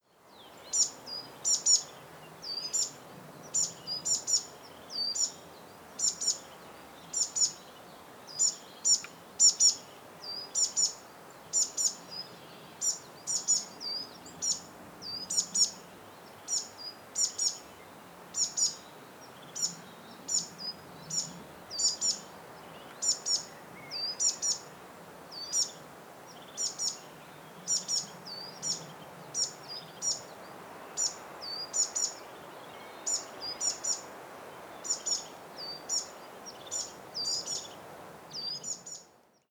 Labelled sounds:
Coal Tit (Periparus ater)
- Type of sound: call
- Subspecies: ater
- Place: Saint-Vallier-de-Thiey, Alpes-Maritimes, Provence-Alpes-Côte d'Azur, France
- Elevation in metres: 1100
- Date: 2015-05-09 14:30